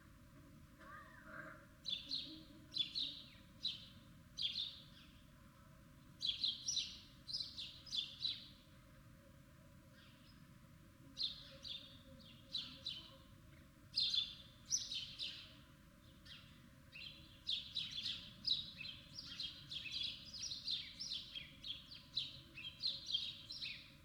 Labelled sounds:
House Sparrow (Passer domesticus)